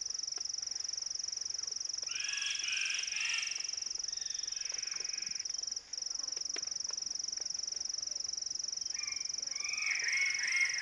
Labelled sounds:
Standardwing (Semioptera wallacii)
- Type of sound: song